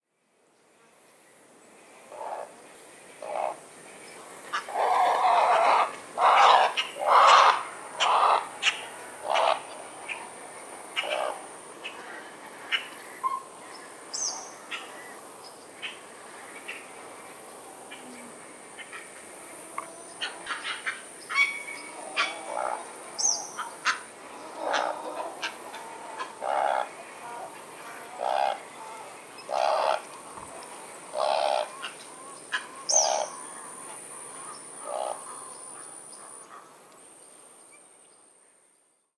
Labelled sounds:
Great Blue Heron (Ardea herodias)
- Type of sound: call
- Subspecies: wardi
- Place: Skidaway Island, Chatham County, GA USA, United States
- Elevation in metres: 0
- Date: 2019-07-09 14:30
- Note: Very productive freshwater wetland habitat for wading birds. Located i maritime forest nest to salt marsh and river